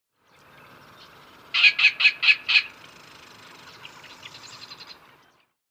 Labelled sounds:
Least Bittern (Ixobrychus exilis)
- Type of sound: call
- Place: Finney Lake, Calipatria, Imperial County, California, United States
- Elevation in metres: -50
- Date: 2018-01-31 16:24
- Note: common year-round call, normally from hidden birds